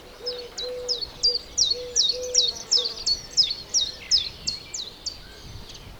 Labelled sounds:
Common Chiffchaff (Phylloscopus collybita)
- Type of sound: song
- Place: Gedser, Danmarksgade, Denmark
- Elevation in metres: 8
- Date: 2017-05-21 07:38
- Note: Volume increase applied